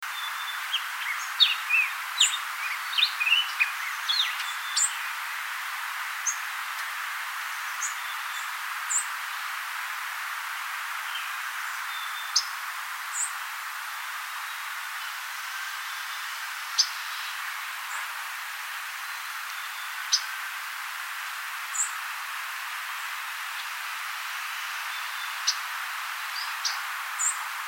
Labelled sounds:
Black-headed Grosbeak (Pheucticus melanocephalus)
- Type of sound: call, song
- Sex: male
- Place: 2310 North Wygant Street, North Portland, Multnomah County, Oregon, United States
- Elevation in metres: 60
- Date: 2019-05-02 15:45